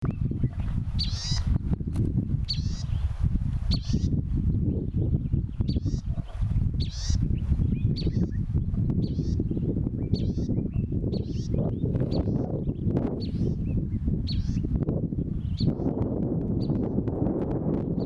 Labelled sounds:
Lazy Cisticola (Cisticola aberrans)
- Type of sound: call
- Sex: male
- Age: adult
- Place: Hwiti Mountain, Haernertsburg, Limpopo, South Africa
- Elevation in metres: 1800
- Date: 2020-03-12 10:00